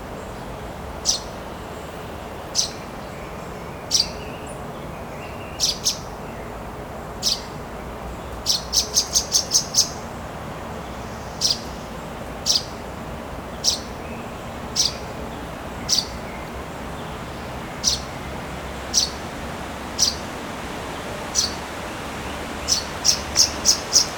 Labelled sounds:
Common Chaffinch (Fringilla coelebs)
- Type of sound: begging call